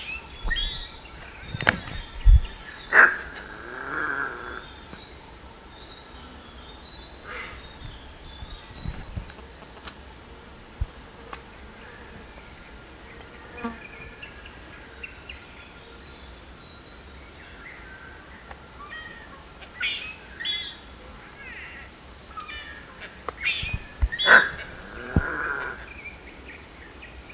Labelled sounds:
Palm-nut Vulture (Gypohierax angolensis)
- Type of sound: call
- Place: Semuliki National Park, Uganda
- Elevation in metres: 700
- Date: 2023-07-04 16:00